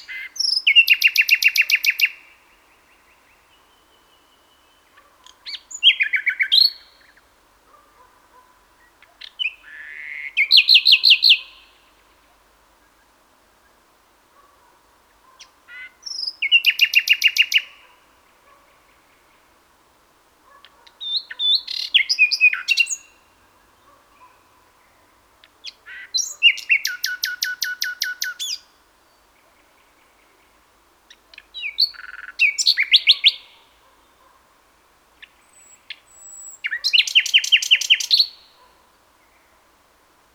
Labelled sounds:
Common Nightingale (Luscinia megarhynchos)
- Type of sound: song